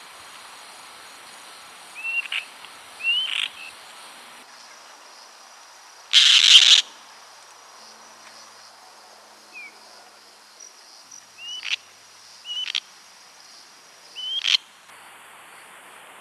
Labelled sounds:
White-tailed Kite (Elanus leucurus)